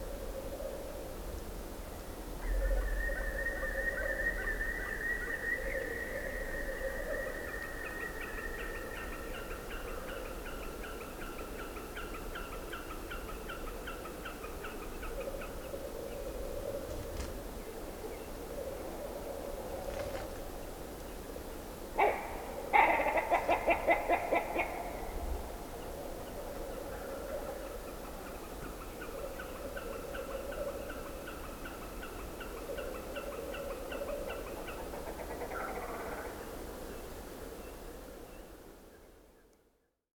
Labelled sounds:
Willow Ptarmigan (Lagopus lagopus)
- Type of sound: song